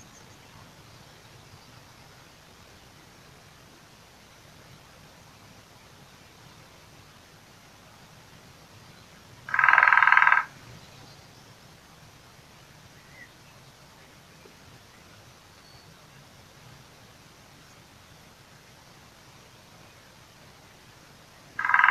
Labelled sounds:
Lesser Spotted Woodpecker (Dryobates minor)